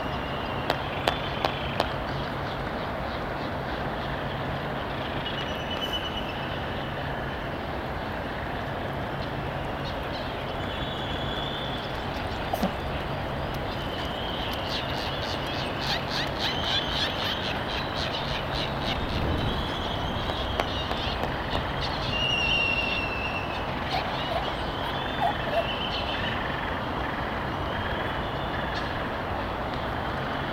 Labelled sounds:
Laysan Albatross (Phoebastria immutabilis)